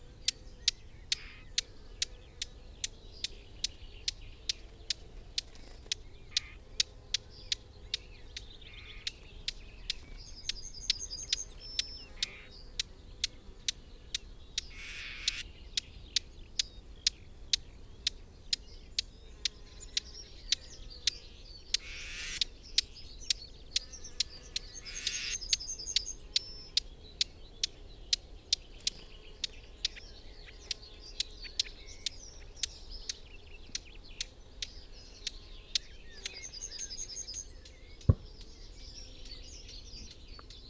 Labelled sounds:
Lesser Whitethroat (Curruca curruca)
- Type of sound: call